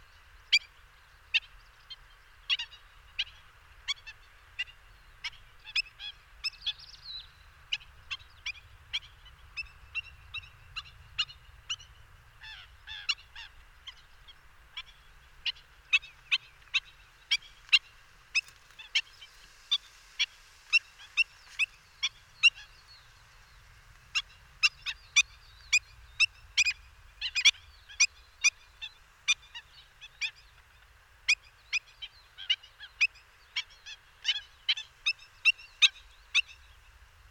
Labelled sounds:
Black-winged Stilt (Himantopus himantopus)
- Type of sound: alarm call